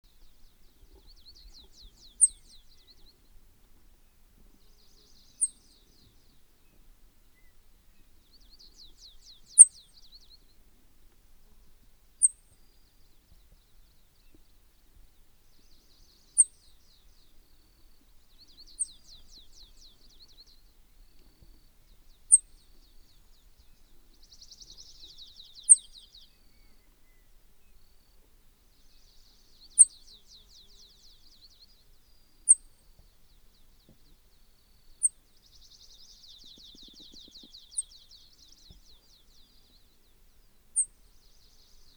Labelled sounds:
Black-masked Finch (Coryphaspiza melanotis)
- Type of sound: call, song
- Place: Parque Nacional Serra da Canastra, São Roque de Minas, MG, Brazil
- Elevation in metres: 1100
- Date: 2002-10-31 06:57
- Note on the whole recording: campo rupestre - male perched on small plant